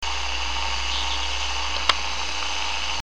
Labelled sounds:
Plain-crested Elaenia (Elaenia cristata)
- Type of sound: call
- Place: Praia do Gamela, Sirinhaém, Pernambuco, Brazil
- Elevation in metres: 0
- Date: 2005-11-13 7:45